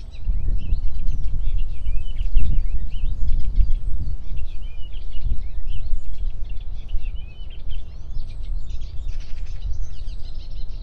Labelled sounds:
Icterine Warbler (Hippolais icterina)
- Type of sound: song